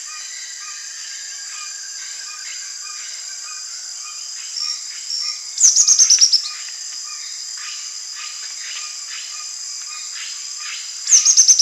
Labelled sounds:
White-eyed Stipplethroat (Epinecrophylla leucophthalma)